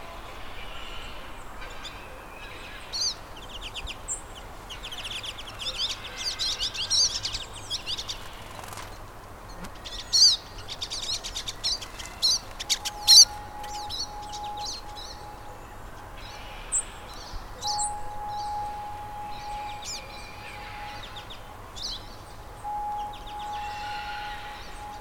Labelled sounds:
Pine Siskin (Spinus pinus)
- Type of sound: call